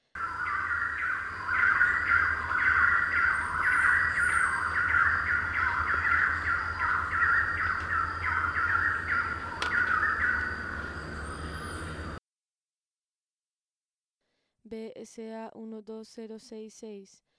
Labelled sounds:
Chestnut Wood Quail (Odontophorus hyperythrus)
- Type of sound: song
- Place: Reserva privada Yotoco, Yotoco, Valle del Cauca, Colombia
- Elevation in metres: 1400
- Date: 2003-02-17